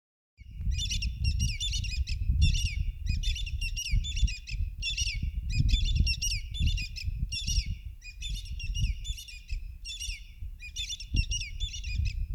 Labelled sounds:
Shelley's Francolin (Scleroptila shelleyi)
- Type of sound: call
- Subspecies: shelleyi
- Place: KwaMhlanga, Nkangala, Mpumalanga, South Africa
- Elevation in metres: 1295
- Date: 2018-05-06 12:05
- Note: Pair dueting from within long grass in response to two other pairs calling in the distance